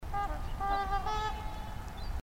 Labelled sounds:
Trumpeter Swan (Cygnus buccinator)
- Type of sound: call
- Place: Beaudette Park, Oakland County, Michigan, United States
- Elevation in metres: 280
- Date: 2016-01-08 14:00
- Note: Two swans calling